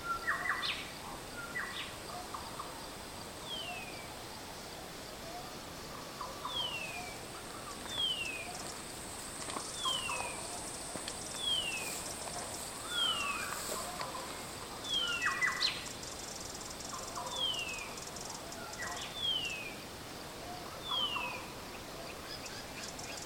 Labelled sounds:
White-eared Monarch (Carterornis leucotis)
- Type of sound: call